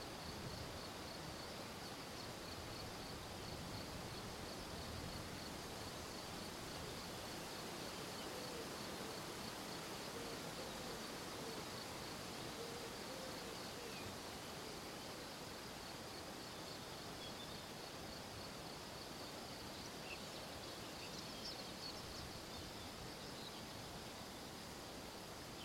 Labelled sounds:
Eurasian Blackcap (Sylvia atricapilla)
- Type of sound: song